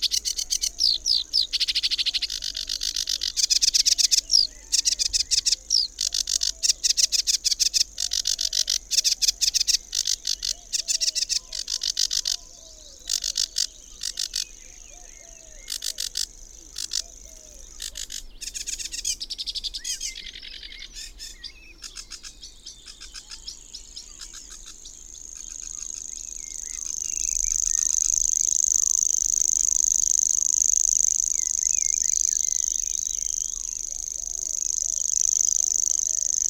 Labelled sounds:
Sedge Warbler (Acrocephalus schoenobaenus)
- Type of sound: song